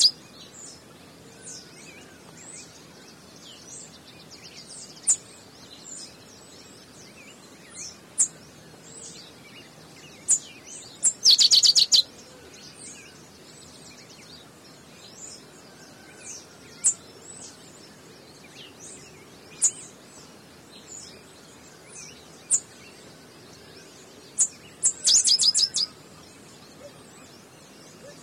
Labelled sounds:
Pale-headed Brushfinch (Atlapetes pallidiceps)
- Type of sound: subsong